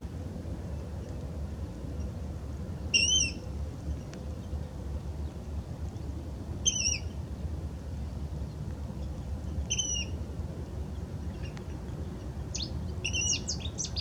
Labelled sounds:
Water Rail (Rallus aquaticus)
- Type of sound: call
- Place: Oued Seguen, Teleghma, Wilaya de Mila, Algeria
- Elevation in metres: 700
- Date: 2019-12-08 10:51